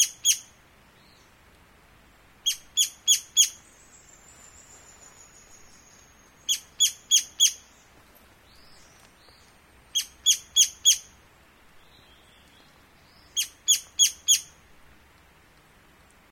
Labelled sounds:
Streak-capped Treehunter (Thripadectes virgaticeps)
- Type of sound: song